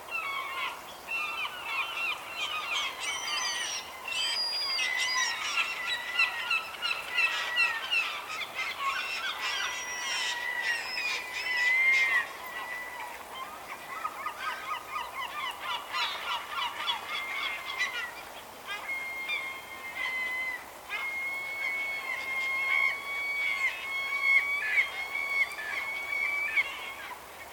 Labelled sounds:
European Herring Gull (Larus argentatus)
- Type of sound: call